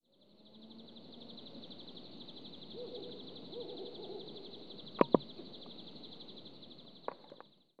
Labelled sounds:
African Wood Owl (Strix woodfordii)
- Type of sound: song
- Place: Korogwe, Tanga, Tanzania
- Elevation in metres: 900
- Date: 2012-10-25 19:00